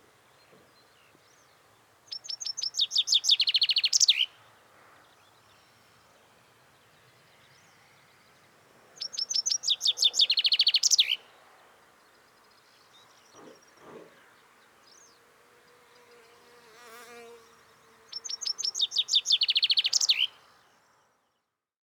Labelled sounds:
Common Chaffinch (Fringilla coelebs)
- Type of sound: song